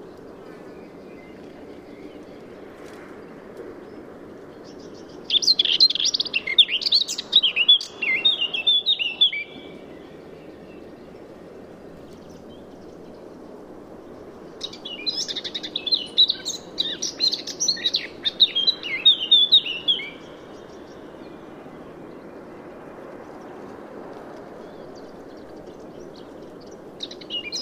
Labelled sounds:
Eurasian Blackcap (Sylvia atricapilla)
- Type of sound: song